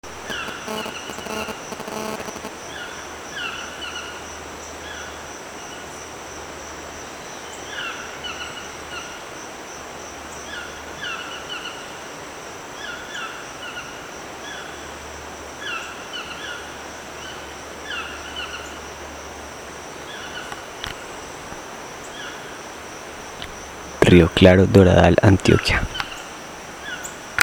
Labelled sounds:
White-throated Toucan (Ramphastos tucanus)
- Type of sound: call
- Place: Rio Claro reserve, San Francisco, Antioquia, Colombia
- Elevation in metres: 320
- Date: 2014-02-23 15:00